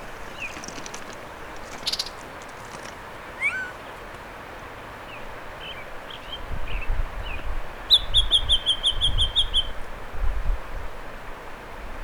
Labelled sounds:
Yellow-breasted Chat (Icteria virens)
- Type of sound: song